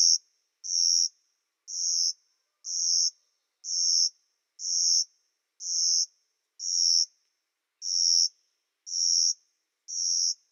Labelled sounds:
Baikal Bush Warbler (Locustella davidi)
- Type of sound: song